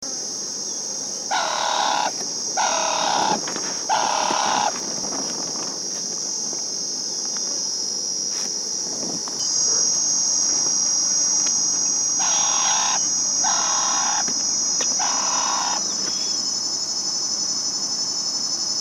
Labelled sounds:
Ring-necked Dove (Streptopelia capicola)
- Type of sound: alarm call
- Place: Benfontijn Gamereserve, Lejweleputswa, Free State, South Africa
- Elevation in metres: 1200
- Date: 2013-01-08